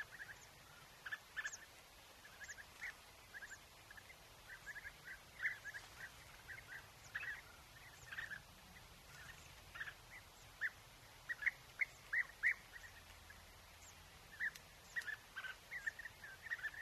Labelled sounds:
European Bee-eater (Merops apiaster)